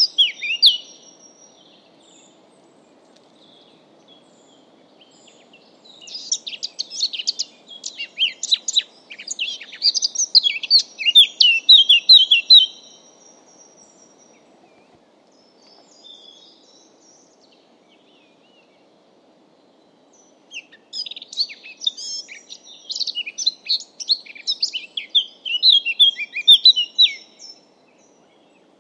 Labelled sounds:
Eurasian Blackcap (Sylvia atricapilla)
- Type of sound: song